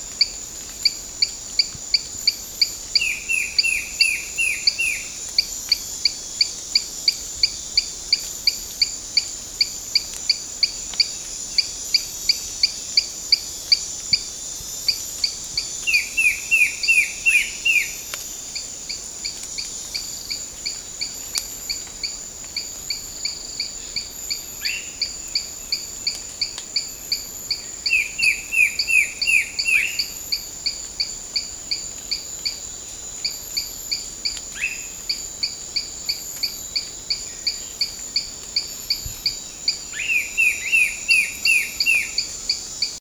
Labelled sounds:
Black-headed Antbird (Percnostola rufifrons)
- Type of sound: song